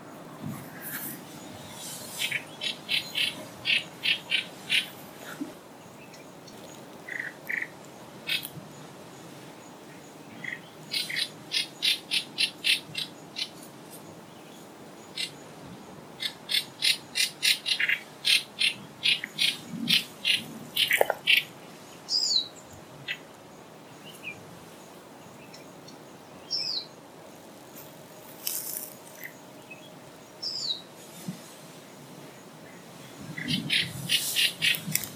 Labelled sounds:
Terrestrial Brownbul (Phyllastrephus terrestris)
- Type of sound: call
- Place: Chale Island, Kwale, Kenya
- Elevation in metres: 10
- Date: 2017-07-26 08:10
- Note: Recorded on iPhone5S. Amplified and filtered using Audacity. Bird glimpsed on the ground, on edge of dense scrub on coral rag, 30m from high water mark. Rufous back, dark eye